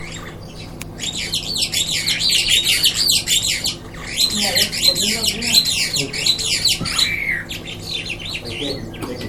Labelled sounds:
Superb Starling (Lamprotornis superbus)
- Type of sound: call
- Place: Robert's Camp, Lake Baringo, Kenya
- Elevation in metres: 970
- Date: 2010-09-09 13:30